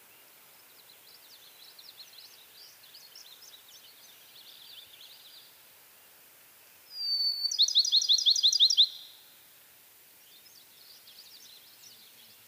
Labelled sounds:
Bachman's Sparrow (Peucaea aestivalis)
- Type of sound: song